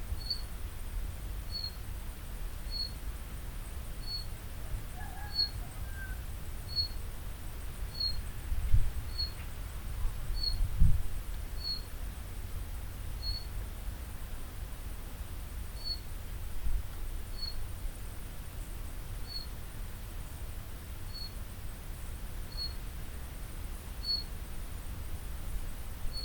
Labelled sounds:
Thrush Nightingale (Luscinia luscinia)
- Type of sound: call